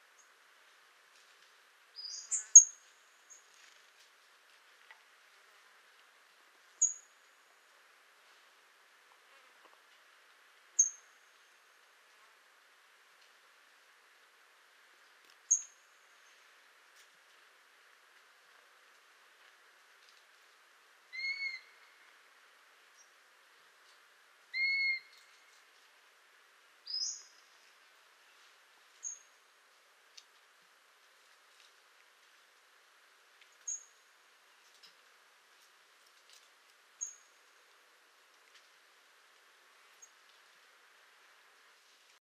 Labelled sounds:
Pacific-slope Flycatcher (Empidonax difficilis)
- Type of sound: call